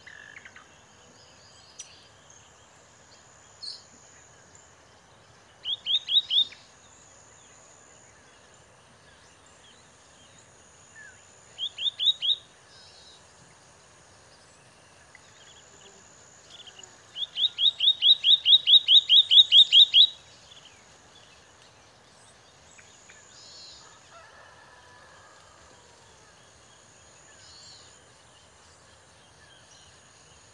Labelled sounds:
Scrub Greenlet (Hylophilus flavipes)